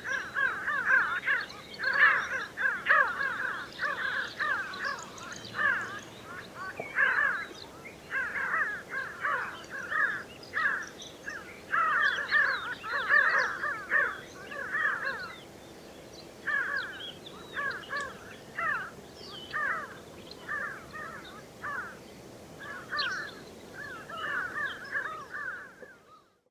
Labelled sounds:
Pin-tailed Sandgrouse (Pterocles alchata)